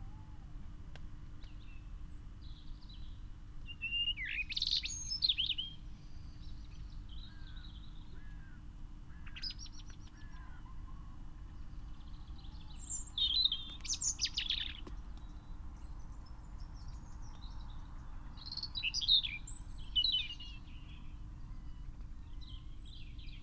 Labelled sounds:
European Robin (Erithacus rubecula)
- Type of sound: song